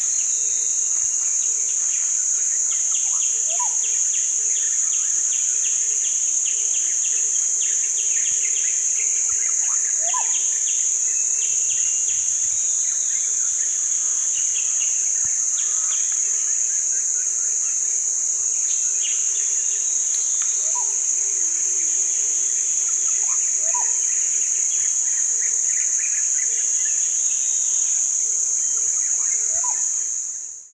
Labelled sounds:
Western Oriole (Oriolus brachyrynchus)
- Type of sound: song